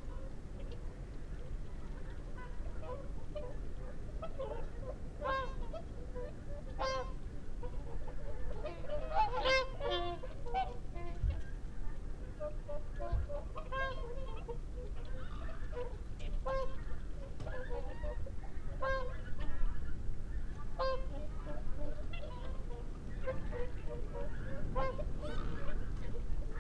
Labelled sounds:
Whooper Swan (Cygnus cygnus)